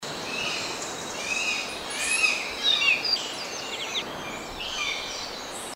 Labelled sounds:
Brown Jay (Psilorhinus morio)
- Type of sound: call
- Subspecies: morio
- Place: El Pelicano Lodge, Perez Zeledon, Costa Rica
- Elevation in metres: 1200
- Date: 2012-07-07